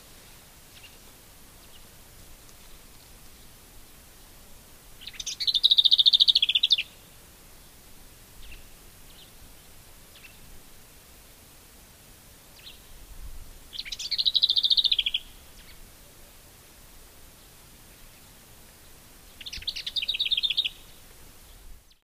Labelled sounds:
Lesser Whitethroat (Curruca curruca)
- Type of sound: call